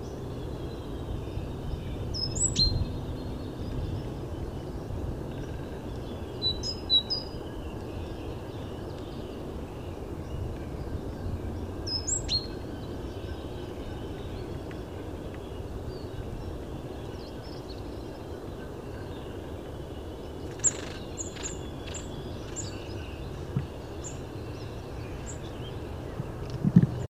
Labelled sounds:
Great Tit (Parus major)
- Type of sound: call